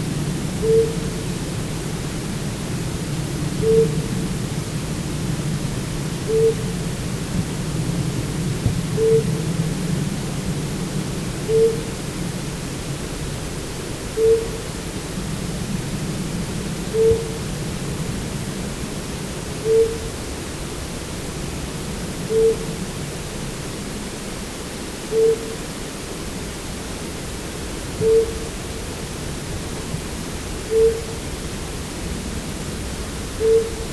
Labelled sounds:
Flammulated Owl (Psiloscops flammeolus)
- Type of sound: call